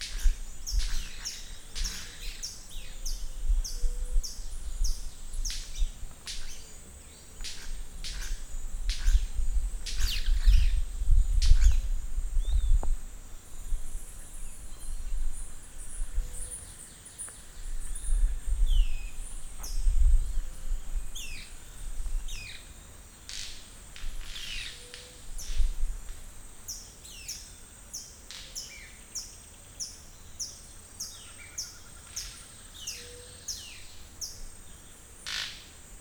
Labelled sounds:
Golden-collared Manakin (Manacus vitellinus)
- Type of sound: song